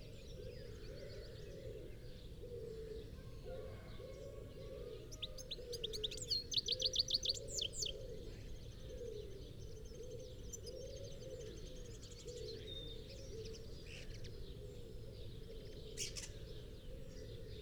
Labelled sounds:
European Goldfinch (Carduelis carduelis)
- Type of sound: song